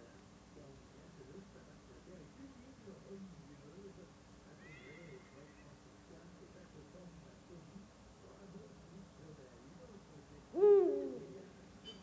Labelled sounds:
Eurasian Eagle-Owl (Bubo bubo)
- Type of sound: song